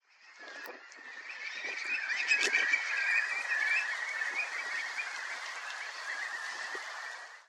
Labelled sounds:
Eurasian Whimbrel (Numenius phaeopus)
- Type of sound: call
- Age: adult
- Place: Pak Thale Nature Reserve, Phetchaburi, Thailand
- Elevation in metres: 10
- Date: 2023-11-29 13:00